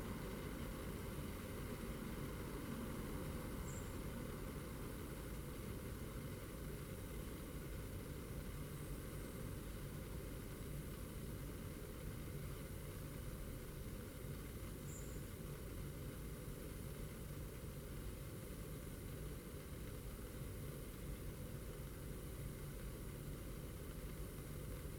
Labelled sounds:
Common Blackbird (Turdus merula)